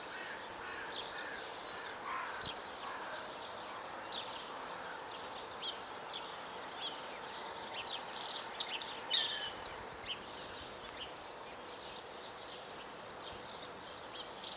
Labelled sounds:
Common Redstart (Phoenicurus phoenicurus)